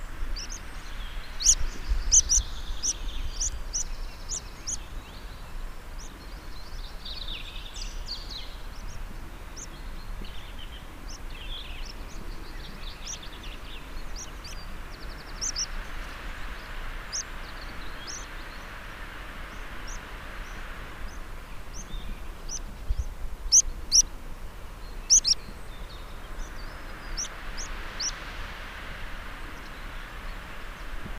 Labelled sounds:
Water Pipit (Anthus spinoletta)
- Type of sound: calls in the flight